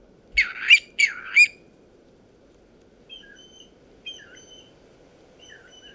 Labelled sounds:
Bristle-thighed Curlew (Numenius tahitiensis)
- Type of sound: flight call
- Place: Tuamotus Islands, The Tuamotu and Gambier Islands, France
- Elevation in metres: 0
- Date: 2021-01-23 11:00